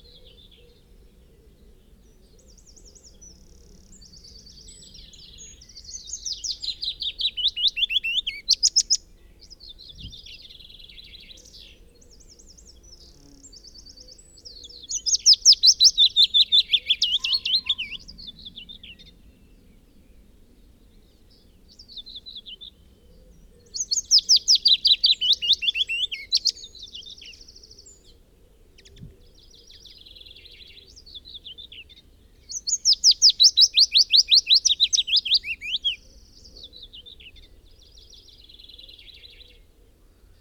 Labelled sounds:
Willow Warbler (Phylloscopus trochilus)
- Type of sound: song